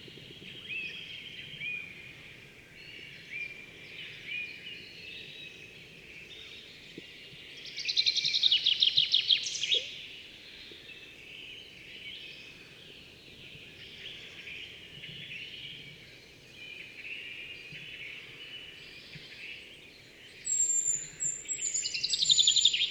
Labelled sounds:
Hazel Grouse (Tetrastes bonasia)
- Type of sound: song